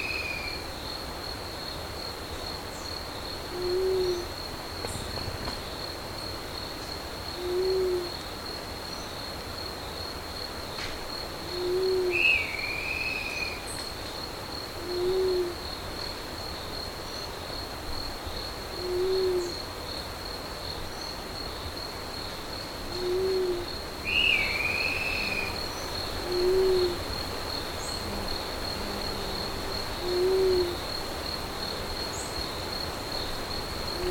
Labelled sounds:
Ruddy Quail-Dove (Geotrygon montana)